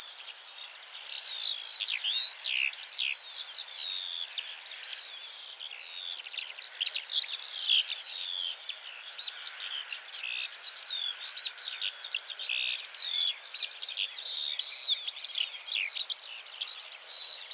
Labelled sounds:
Eurasian Skylark (Alauda arvensis)
- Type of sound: song
- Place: Wartburgkreis (near Werra-Suhl-Tal), Kassel, Thüringen, Germany
- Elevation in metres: 220
- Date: 2022-06-01 07:30